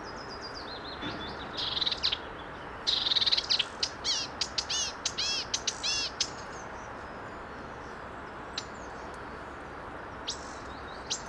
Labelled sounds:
Marsh Warbler (Acrocephalus palustris)
- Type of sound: song